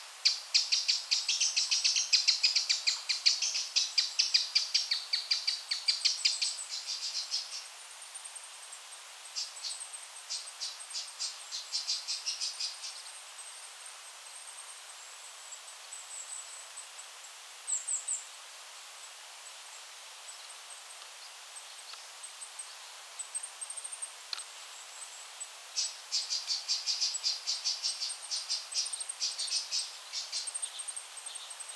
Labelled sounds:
Goldcrest (Regulus regulus)